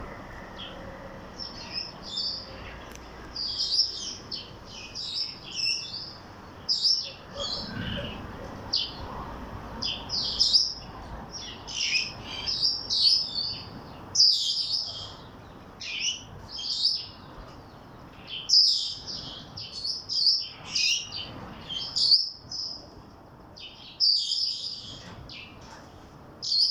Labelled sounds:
Senegal Parrot (Poicephalus senegalus)
- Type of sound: call, song
- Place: Gwarinpa Estate, Abuja, Federal Capital Territory, Nigeria
- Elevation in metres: 460
- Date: 2020-12-24 07:30